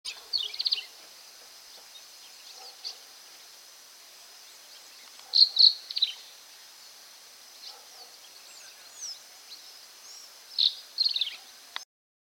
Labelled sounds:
Brown-chested Martin (Progne tapera)
- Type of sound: song
- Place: Belo Oriente, Minas Gerais, Brazil
- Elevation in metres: 260
- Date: 2013-07-25 11:00